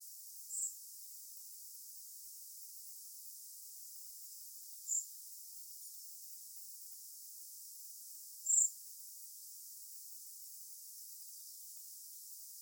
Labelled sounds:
Common Blackbird (Turdus merula)
- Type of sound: call
- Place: Neuburg-Schrobenhausen (near Neuburg), Oberbayern, Bayern, Germany
- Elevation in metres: 380
- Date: 2015-03-27 10:30
- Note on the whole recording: "social call - sri" --- -at rim of mixed forest in an 'snag-tree area'-- sound was trapped! ...sorry for the cars whose rushes on nearby street !!! -- "Vielen Dank an Hr. Maximilian R.!! -der meinen recorder Vorort Brachte"